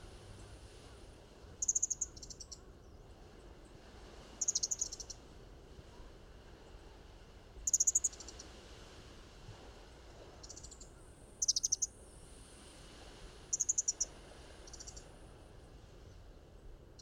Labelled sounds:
Asian Brown Flycatcher (Muscicapa dauurica)
- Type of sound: call
- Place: Russkiy, Gorod Vladivostok, Primorskiy kray, Russian Federation
- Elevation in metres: 10
- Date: 2019-09-21 12:00
- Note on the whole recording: two birds feeding very close to each other and interacting with individual rattling calls